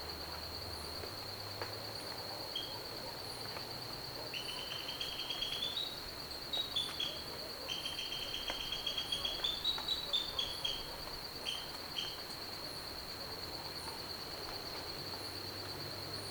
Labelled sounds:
Scale-crested Pygmy Tyrant (Lophotriccus pileatus)
- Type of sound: song
- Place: Antioquia, Municipio de Yarumal, Vereda Corcovado, carretera entre el Alto de Ventanas y el Cedro, Finca Villa Nueva., Colombia
- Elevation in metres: 2100
- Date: 2013-04-26 07:15